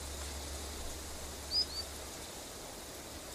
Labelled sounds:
Common Sandpiper (Actitis hypoleucos)
- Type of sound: nocturnal flight call
- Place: Pléhédel, Côtes-d'Armor, Bretagne, France
- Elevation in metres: 90
- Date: 2023-05-16 03:30